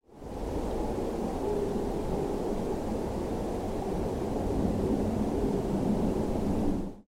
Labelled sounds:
Ural Owl (Strix uralensis)
- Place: Uppland, Sweden
- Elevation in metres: 30
- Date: 2022-04-11 03:03
- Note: Coniferous tree plantations and clearcuts with areas of old growth forests. *(manually calculated)